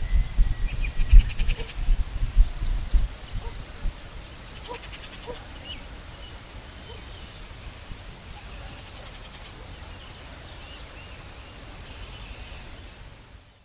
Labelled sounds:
Woodchat Shrike (Lanius senator)
- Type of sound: call